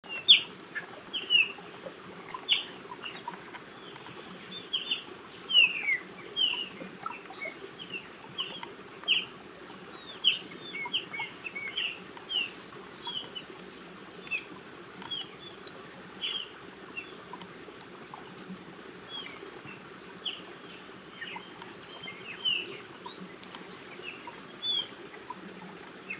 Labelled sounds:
Chopi Blackbird (Gnorimopsar chopi)
- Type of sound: song
- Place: Cristalina, Goiás, Brazil
- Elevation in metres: 1200
- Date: 2018-01-27 08:00